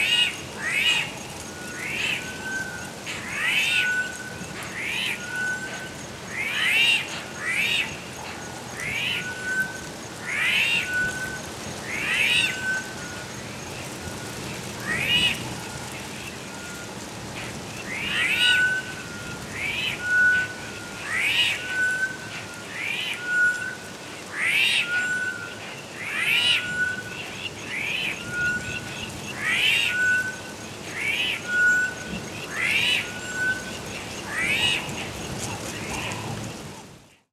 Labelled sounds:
Tropical Boubou (Laniarius major)
- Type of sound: call